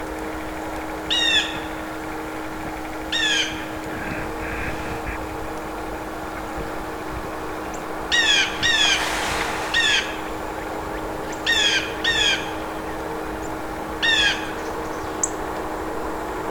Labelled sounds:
Blue Jay (Cyanocitta cristata)
- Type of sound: Call
- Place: Michigan, Stinchfield Woods, United States
- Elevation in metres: 300
- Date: 2007-03-08